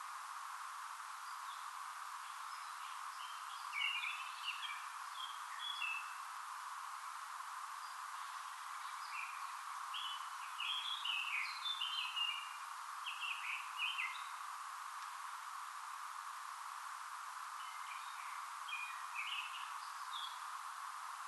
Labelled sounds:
Eurasian Blackcap (Sylvia atricapilla)
- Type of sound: song